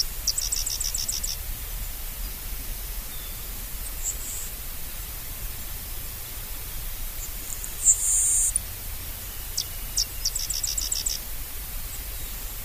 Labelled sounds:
Sedge Wren (Cistothorus stellaris)